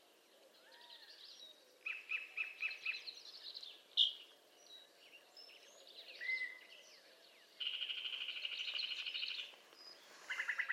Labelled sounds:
Yellow-breasted Chat (Icteria virens)
- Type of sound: song